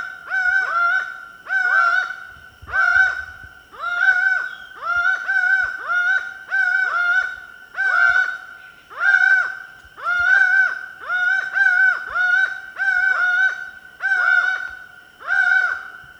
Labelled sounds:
Laughing Falcon (Herpetotheres cachinnans)
- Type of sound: song